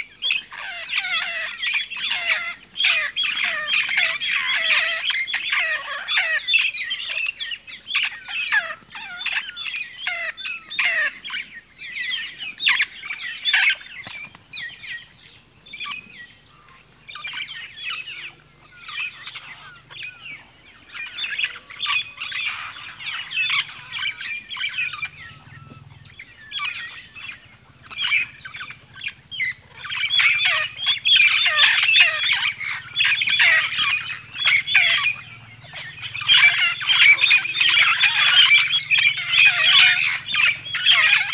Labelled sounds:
Red-lored Amazon (Amazona autumnalis)
- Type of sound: call